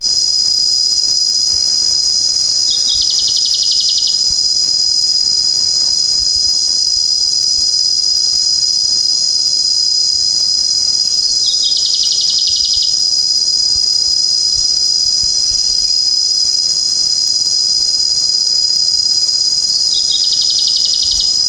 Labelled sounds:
Barratt's Warbler (Bradypterus barratti)
- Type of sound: song
- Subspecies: barratti
- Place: Woodbush Forest Reserve, Mopani, Limpopo, South Africa
- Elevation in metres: 1400
- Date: 2009-12-13 11:55